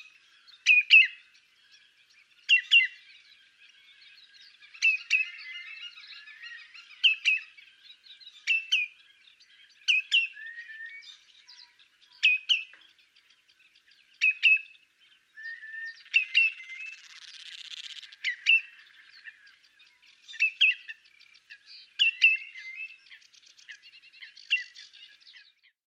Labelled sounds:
Common Redshank (Tringa totanus)
- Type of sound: call